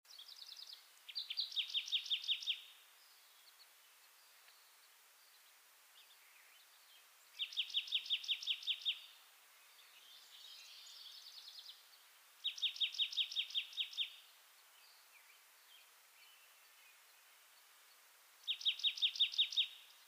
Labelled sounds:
Yellow-eyed Junco (Junco phaeonotus)
- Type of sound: song
- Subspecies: palliatus
- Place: Crest Trail, Chiricahua Mountains, United States
- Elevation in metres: 2700
- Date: 2008-07-17